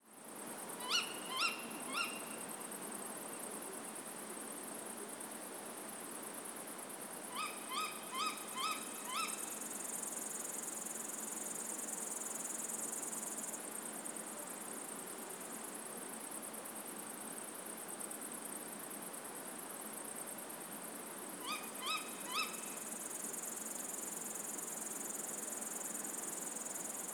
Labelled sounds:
Tawny Owl (Strix aluco)
- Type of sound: call
- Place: Laveissière, Cantal, Auvergne, France
- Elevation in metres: 1300
- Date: 2021-08-14 23:40